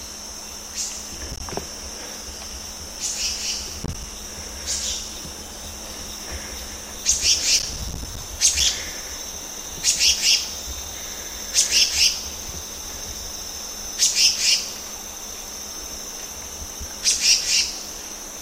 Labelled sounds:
Black-naped Monarch (Hypothymis azurea)
- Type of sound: call
- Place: Borneo Rainforest Lodge, Danum Valley, Sabah, Borneo, Malaysia
- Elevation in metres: 170
- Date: 2015-01-14 13:00